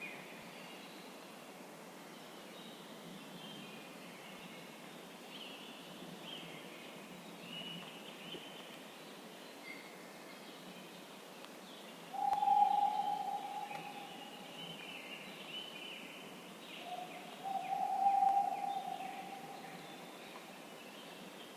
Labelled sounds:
Tawny Owl (Strix aluco)
- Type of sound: song